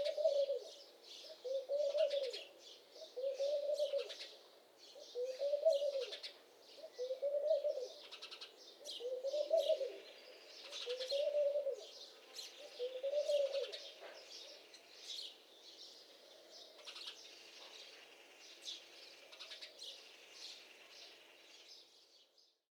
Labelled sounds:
Laughing Dove (Spilopelia senegalensis)
- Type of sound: song